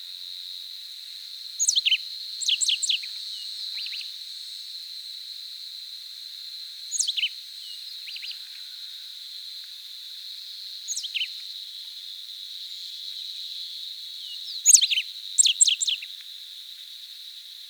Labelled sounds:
Rusty Sparrow (Aimophila rufescens)
- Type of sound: song
- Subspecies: rufescens
- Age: adult
- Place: Tacámbaro, Michoacán, Mexico
- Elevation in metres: 1500
- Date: 2020-07-11 07:30